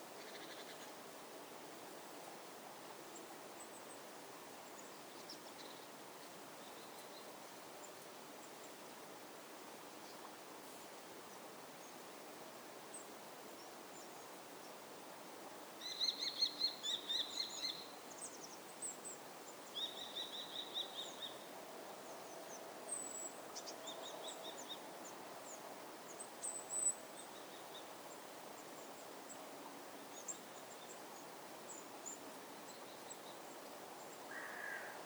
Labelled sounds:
Common Kestrel (Falco tinnunculus)
- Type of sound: call